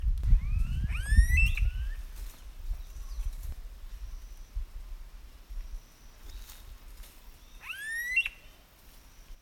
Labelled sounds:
Smooth-billed Ani (Crotophaga ani)
- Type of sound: song
- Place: Saul, Arrondissement of St.-Laurent-du-Maroni, French Guiana
- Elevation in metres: 140
- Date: 2022-11-18